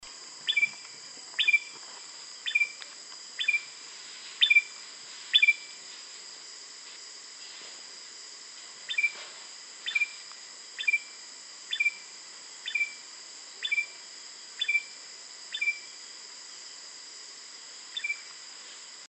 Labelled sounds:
Miombo Wren-Warbler (Calamonastes undosus)
- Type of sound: song
- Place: Mwekera College Forest, Copperbelt Province, Zambia
- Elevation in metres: 1200
- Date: 2021-12-09